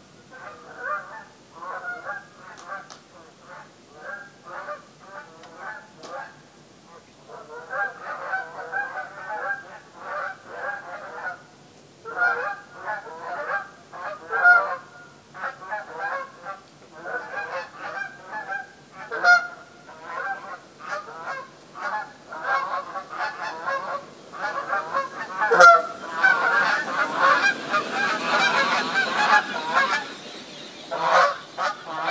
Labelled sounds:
Canada Goose (Branta canadensis)